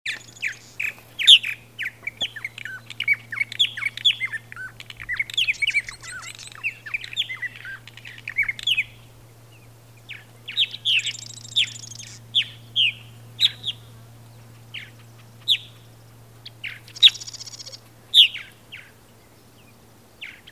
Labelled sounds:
Purple Martin (Progne subis)
- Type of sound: call, song
- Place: Stanwood, Snohomish County, Washington, United States
- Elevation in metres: 0
- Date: 2018-05-24 17:00
- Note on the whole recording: used Zoom H4N with wind screen for recording, both males and females interacting